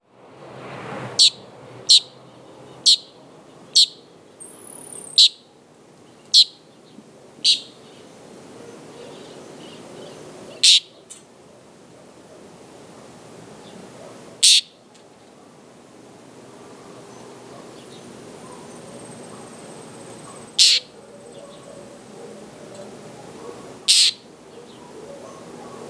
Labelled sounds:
White-banded Mockingbird (Mimus triurus)
- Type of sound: call
- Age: adult
- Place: Campo Mourão, Paraná, Brazil
- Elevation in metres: 650
- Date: 2023-05-25 15:30